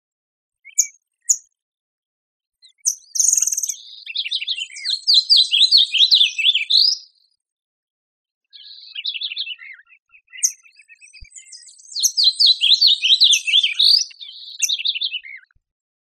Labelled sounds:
Southern Yellowthroat (Geothlypis velata)
- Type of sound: song
- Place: Almas, Almas, Tocantins, Brazil
- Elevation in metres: 550
- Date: 2010-11-15 05:30
- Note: Together with Marco Crozariol. Record make in Protected Area Estação Ecológica Serra Geral do Tocantins